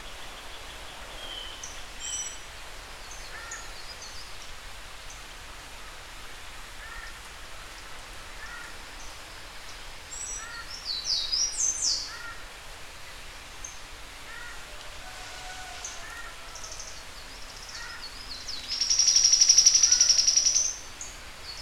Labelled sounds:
Sharp-billed Treehunter (Heliobletus contaminatus)
- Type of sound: song